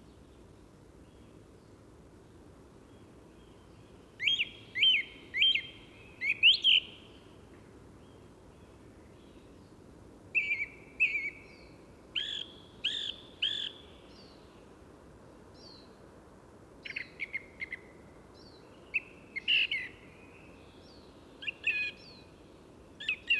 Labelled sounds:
Song Thrush (Turdus philomelos)
- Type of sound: song